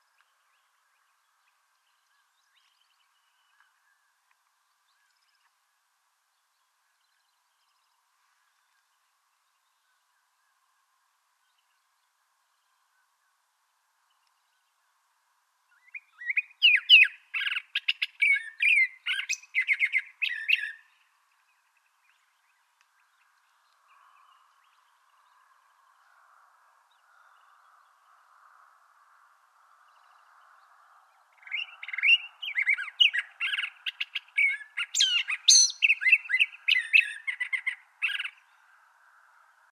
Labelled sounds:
Curve-billed Thrasher (Toxostoma curvirostre)
- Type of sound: dawn song